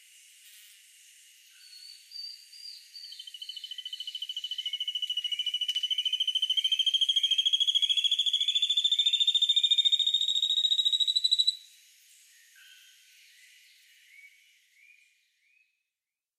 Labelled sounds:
Black-cheeked Gnateater (Conopophaga melanops)
- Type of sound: song
- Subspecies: melanops
- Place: 4x4 Trail, Reserva Ecológica de Guapiaçu, RJ, Brazil
- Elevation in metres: 190
- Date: 2015-09-18 07:30